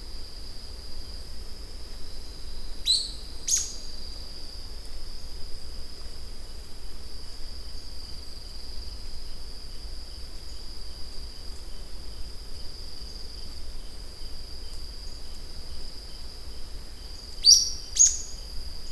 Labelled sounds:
Olivaceous Woodcreeper (Sittasomus griseicapillus)
- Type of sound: call